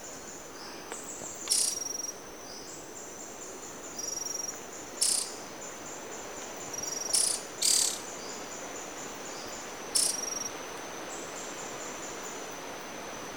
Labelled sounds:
Spotted Antbird (Hylophylax naevioides)
- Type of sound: alarm call